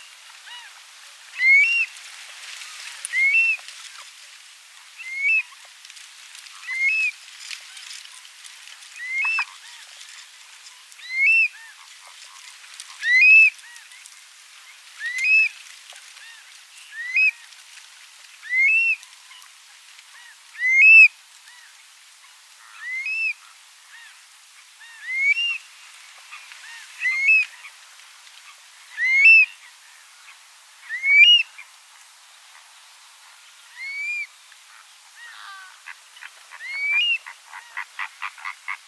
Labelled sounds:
Eurasian Stone-curlew (Burhinus oedicnemus)